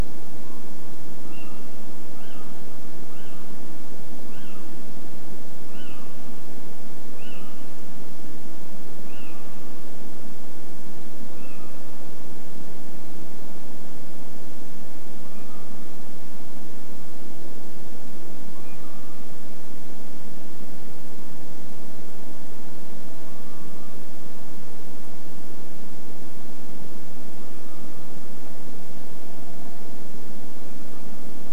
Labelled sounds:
Little Owl (Athene noctua)
- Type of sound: call
- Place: Beaumont-lès-Valence, Drôme, Auvergne-Rhône-Alpes, France
- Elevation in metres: 150
- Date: 2020-04-07 04:17